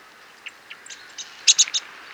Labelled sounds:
Song Thrush (Turdus philomelos)
- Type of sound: alarm call, flight call
- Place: Arrondissement de Quimper (near Cléden-Cap-Sizun), Finistere, Brittany, France
- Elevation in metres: 40
- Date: 2023-12-06 08:00